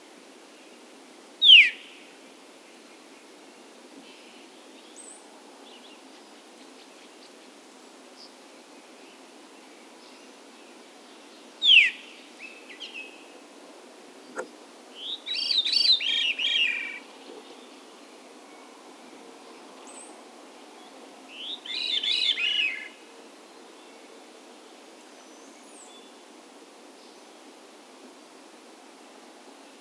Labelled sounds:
Veery (Catharus fuscescens)